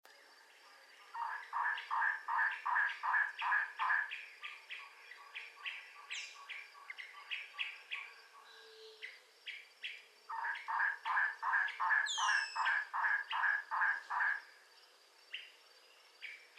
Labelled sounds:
Elegant Trogon (Trogon elegans)
- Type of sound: song
- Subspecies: canescens
- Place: Minas Nuevas, Álamos, Sonora, Mexico
- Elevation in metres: 400
- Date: 2018-07-20 06:04
- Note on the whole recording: not seen; primarily one bird, but another briefly and a third off to the side; interval shortened at 2:21, after which the two birds, which had flown by and closer to the third bird, continued to call; one bird appeared to be an immature, perhaps the one calling toward the end?; Arroyo Aguamarina